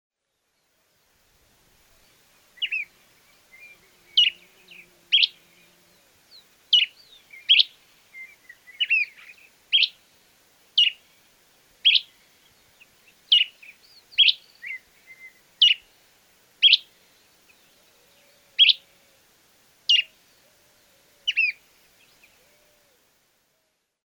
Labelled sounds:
Bran-colored Flycatcher (Myiophobus fasciatus)
- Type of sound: song
- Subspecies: auriceps
- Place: Estancia El Potrero (alrededores La Barraca), Gualeguaychu, Entre Rios, Argentina
- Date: 2008-10-16